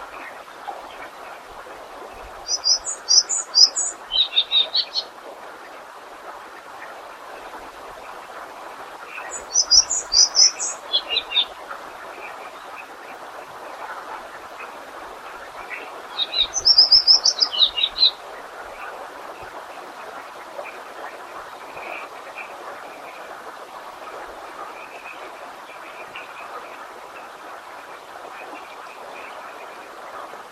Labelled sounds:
Semicollared Flycatcher (Ficedula semitorquata)